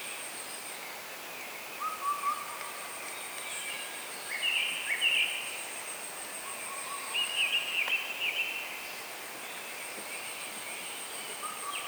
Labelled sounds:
Indian Cuckoo (Cuculus micropterus)
- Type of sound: song
- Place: Suburbs of Sapporo, Hokkaido, Japan
- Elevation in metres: 60
- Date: 2020-05-10